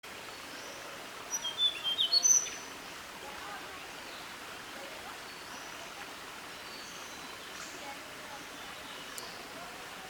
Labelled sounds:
Tickell's Blue Flycatcher (Cyornis tickelliae)
- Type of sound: song
- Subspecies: jerdoni
- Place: Dombagaskanda Forest Reserve, Bodhinagala, Sri Lanka
- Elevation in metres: 100
- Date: 2013-12-08 10:30